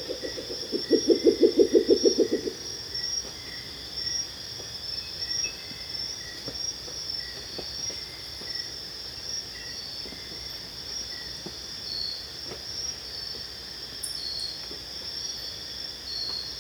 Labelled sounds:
Spectacled Owl (Pulsatrix perspicillata)